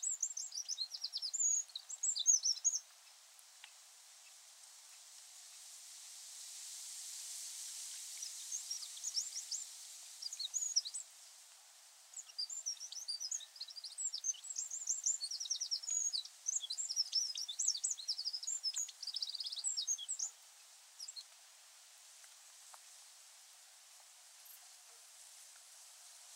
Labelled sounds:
Eurasian Wren (Troglodytes troglodytes)